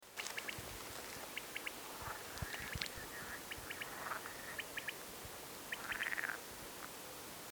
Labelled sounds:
Common Quail (Coturnix coturnix)
- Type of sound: song
- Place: Dwingelderveld, Drenthe, Netherlands
- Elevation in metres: 6
- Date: 2009-06-08 23:00